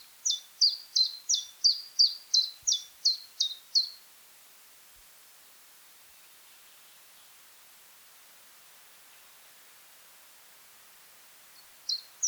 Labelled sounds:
Common Chiffchaff (Phylloscopus collybita)
- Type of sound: call
- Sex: male
- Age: adult
- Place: Gmina Stary Sącz (near Stary Sącz), nowosądecki, Małopolskie, Poland
- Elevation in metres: 300
- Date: 2020-06-21 06:30